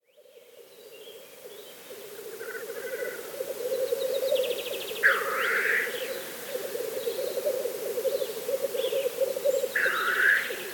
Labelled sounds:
Black Grouse (Lyrurus tetrix)
- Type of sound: song
- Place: Ylöjärvi, Tampere, Pirkanmaa, Finland
- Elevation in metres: 140
- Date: 2021-04-18 08:00